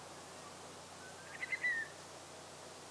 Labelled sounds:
Eurasian Curlew (Numenius arquata)
- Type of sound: call, flight call, nocturnal flight call
- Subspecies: arquata
- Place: Knott End-on-Sea, Fylde, Lancashire, England, United Kingdom
- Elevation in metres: 0
- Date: 2020-07-12 02:39